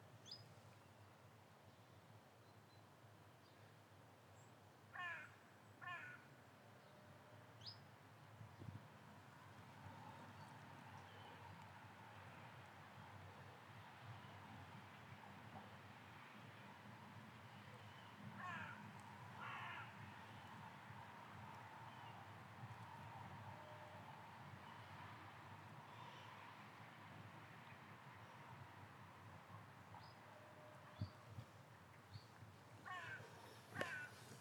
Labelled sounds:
Carrion Crow (Corvus corone)
- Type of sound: call
- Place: Bobingen / Schwettinger -in Bayern, Germany
- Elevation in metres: 516
- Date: 2022-09-02